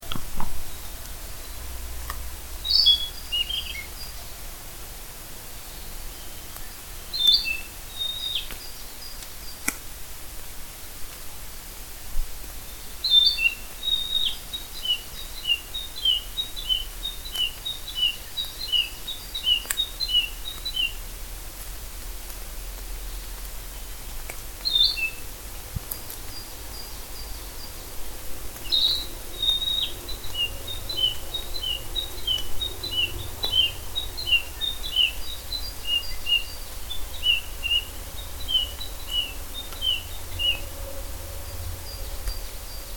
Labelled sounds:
Narcissus Flycatcher (Ficedula narcissina)
- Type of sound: song
- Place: Karuizawa forest, Nagano Prefecture, Japan
- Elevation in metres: 1000
- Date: 2014-06-07 07:30